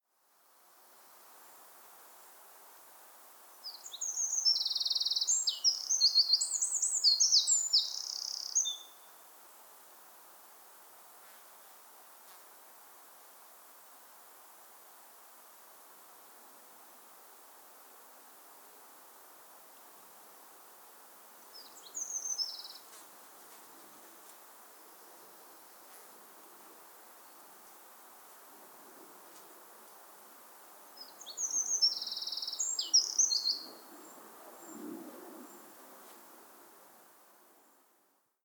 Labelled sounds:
Eurasian Wren (Troglodytes troglodytes)
- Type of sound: song
- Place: Waverley District (near Milford), Surrey, England, United Kingdom
- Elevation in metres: 70
- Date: 2018-07-04 13:00